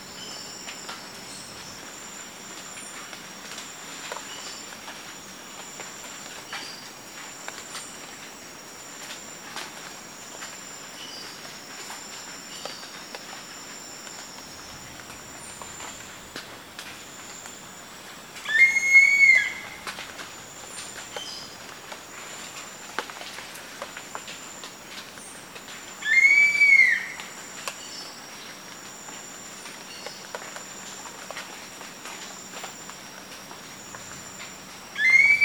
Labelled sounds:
Plumbeous Hawk (Cryptoleucopteryx plumbea)